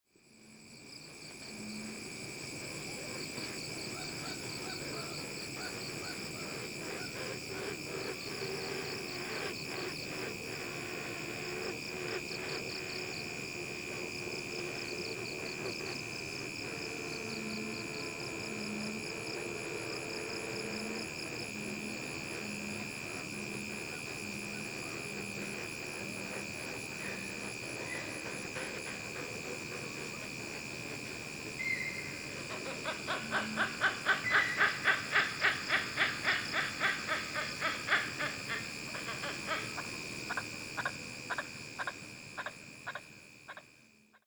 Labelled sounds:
Blyth's Hornbill (Rhyticeros plicatus)
- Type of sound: call
- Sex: female, male
- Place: Lolobata National Park, Binagara Halmahera, Indonesia
- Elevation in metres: 190
- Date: 2015-01-06 18:47